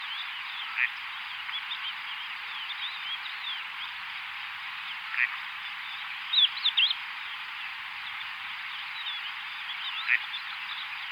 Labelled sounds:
Gadwall (Mareca strepera)
- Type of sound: call
- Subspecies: strepera
- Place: Monte do Roncanito, Mourão, Évora, Portugal
- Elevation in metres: 150
- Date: 2018-09-01 06:00